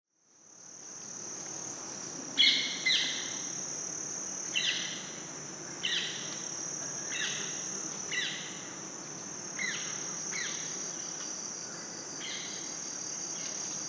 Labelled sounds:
Rose-ringed Parakeet (Psittacula krameri)
- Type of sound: call
- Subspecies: borealis
- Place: Bardiya National Park, Bardiya, Lumbini Province, Nepal
- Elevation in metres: 170
- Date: 2023-02-26 17:30